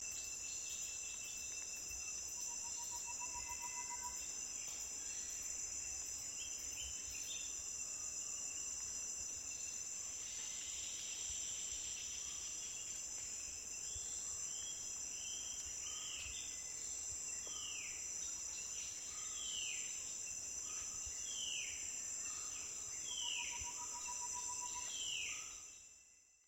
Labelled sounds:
Blue-headed Crested Flycatcher (Trochocercus nitens)
- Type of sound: song
- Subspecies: reichenowi
- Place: Parc National de la Forêt de Taï, Ivory Coast
- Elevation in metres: 130
- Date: 2018-04-15 09:00
- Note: Same bird as in XC442395